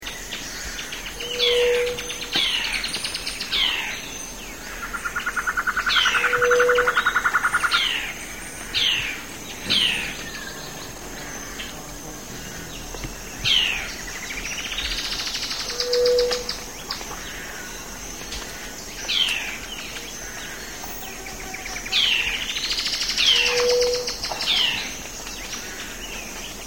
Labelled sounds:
Striped Woodcreeper (Xiphorhynchus obsoletus)
- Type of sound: call, song
- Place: Antofagasta, Riberalta, Beni, Bolivia
- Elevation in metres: 135
- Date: 1995-06-16 9:15
- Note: Probably after playback. Along the river beyond the village. Scores for calls